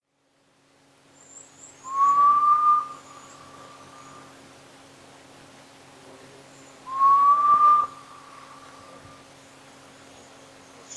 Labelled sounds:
Hill Partridge (Arborophila torqueola)
- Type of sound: song
- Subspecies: torqueola
- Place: Mount Pulchowki, central region, Nepal
- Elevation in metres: 2330
- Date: 1986-12-27 11:30